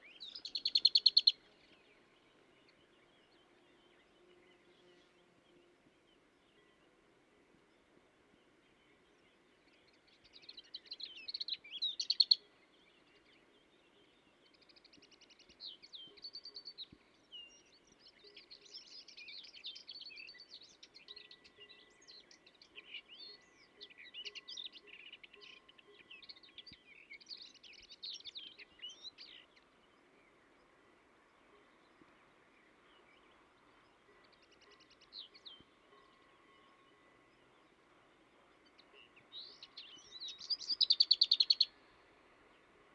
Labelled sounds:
Lesser Whitethroat (Curruca curruca)
- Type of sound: complex song, song
- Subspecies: curruca
- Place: La Giettaz, Savoie, Auvergne-Rhône-Alpes, France
- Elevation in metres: 1700
- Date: 2020-06-14 07:30